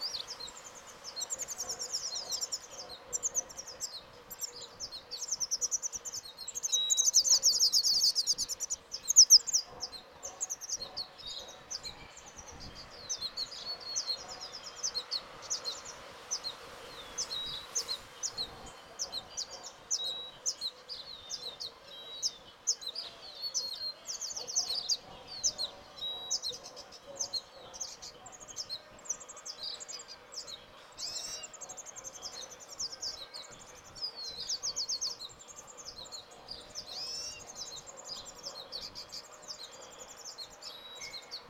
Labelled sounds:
Lesser Goldfinch (Spinus psaltria)